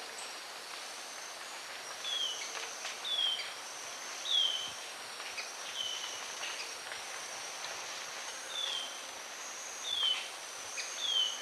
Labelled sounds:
Alagoas Antwren (Myrmotherula snowi)
- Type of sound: song